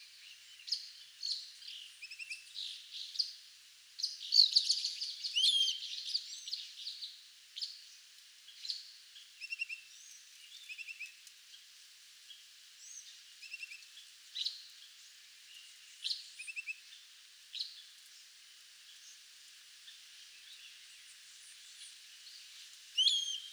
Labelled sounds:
Piratic Flycatcher (Legatus leucophaius)
- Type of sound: song